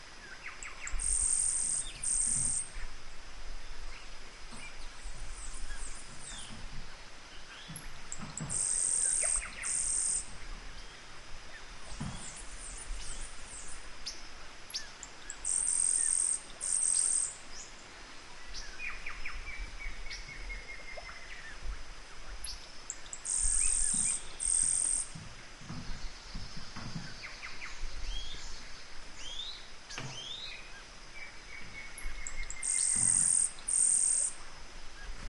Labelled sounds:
Yellow-browed Sparrow (Ammodramus aurifrons)
- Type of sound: song